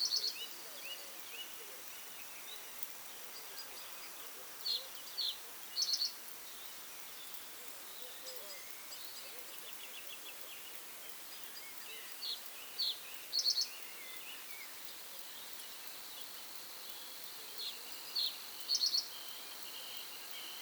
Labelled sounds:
Savi's Warbler (Locustella luscinioides)